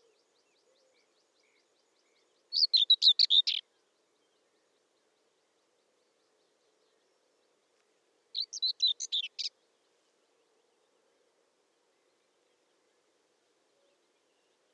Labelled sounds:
Common Whitethroat (Curruca communis)